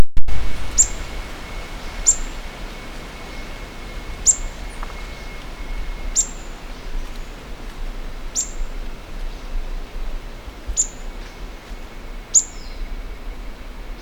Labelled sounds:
Plain Xenops (Xenops minutus)
- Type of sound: call
- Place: Cayo; Moonracer Farm, Belize
- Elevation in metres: 295
- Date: 2016-05-12 13:30
- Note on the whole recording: Interior montane forest. Approximately 5 feet away. Field Number: BZ2016 JRS 084